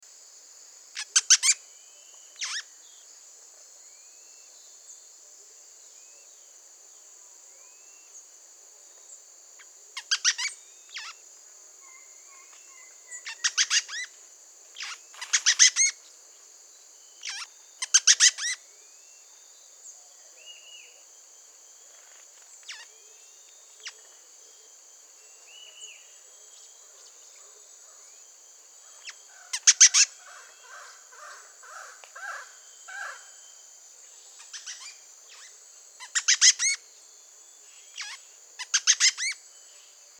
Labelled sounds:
Brown Nunlet (Nonnula brunnea)
- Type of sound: call
- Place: Allpahuayo-Mishana Reserve, Loreto, Peru
- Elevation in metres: 150
- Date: 2009-12-29 07:30